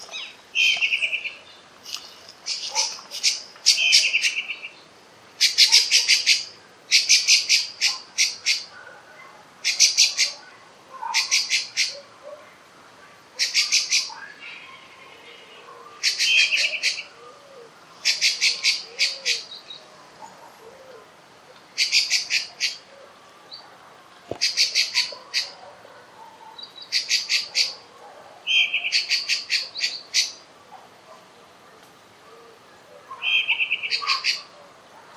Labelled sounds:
Pale-breasted Thrush (Turdus leucomelas)
- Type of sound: alarm call, call
- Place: Reserva do Setor Sítio de Recreio Caraíbas-Goiânia, Goiás, Brazil
- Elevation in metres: 750
- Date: 2021-06-28 17:42